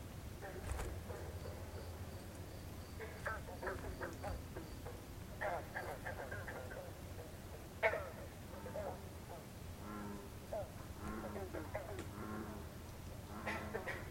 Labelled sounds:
Bronze Frog (Aquarana clamitans)
- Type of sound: advertisement call